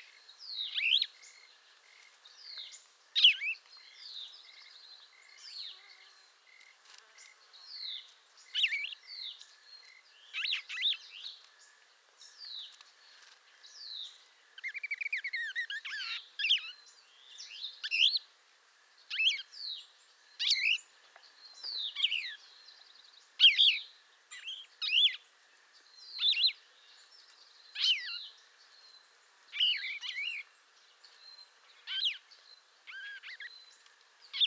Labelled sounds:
Plumbeous Vireo (Vireo plumbeus)
- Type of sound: song